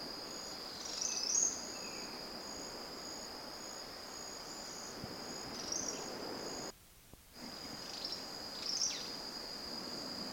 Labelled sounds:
White-ruffed Manakin (Corapipo altera)